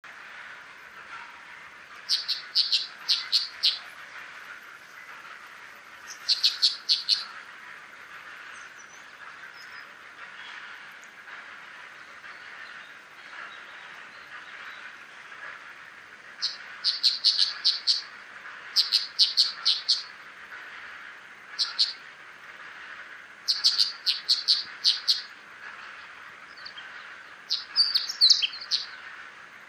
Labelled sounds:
Brown-chested Martin (Progne tapera)
- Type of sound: song
- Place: Reserva do Setor Sítio de Recreio Caraíbas-Goiânia, Goiás, Brazil
- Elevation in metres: 750
- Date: 2017-07-17 09:17
- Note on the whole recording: A ave cantava a manhã toda empoleirada sobre o fio de energia